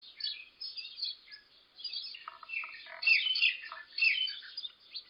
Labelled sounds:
Grey Francolin (Ortygornis pondicerianus)
- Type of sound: call
- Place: Al Sikak, Al Udayd, Eastern Province, Saudi Arabia
- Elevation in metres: 10
- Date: 2021-04-09 07:30